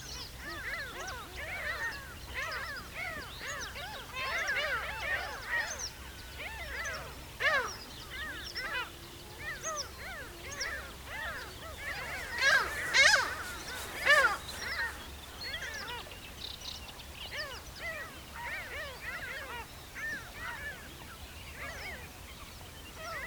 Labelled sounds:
Mediterranean Gull (Ichthyaetus melanocephalus)
- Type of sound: flight call